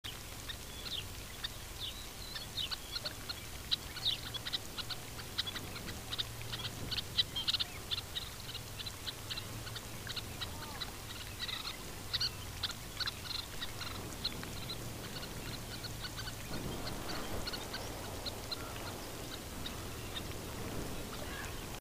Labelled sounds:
Little Tern (Sternula albifrons)
- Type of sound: flight call
- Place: salinas de bonanza, sanlúcar de barrameda, cádiz, andalucía, Spain
- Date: 2016-06-18